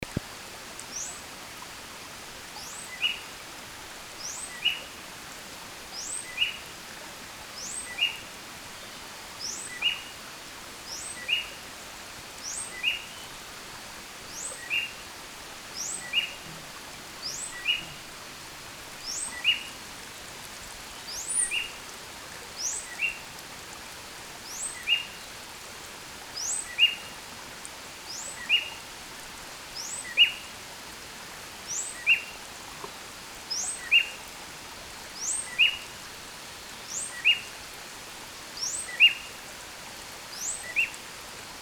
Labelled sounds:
Grey-breasted Wood Wren (Henicorhina leucophrys)
- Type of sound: song
- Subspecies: leucophrys
- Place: Gachalá, Cundinamarca, Colombia
- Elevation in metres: 2100
- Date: 2018-05-05 14:09